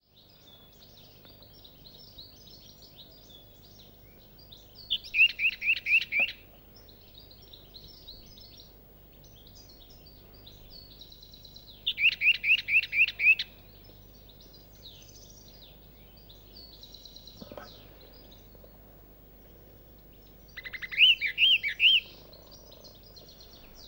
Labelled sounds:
Western Orphean Warbler (Curruca hortensis)
- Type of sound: song
- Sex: male
- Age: adult
- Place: Massa Marittima, Grosseto, Tuscany, Italy
- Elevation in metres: 460
- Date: 1984-06-10 10:30
- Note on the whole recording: No modified sound. Habitat: old garden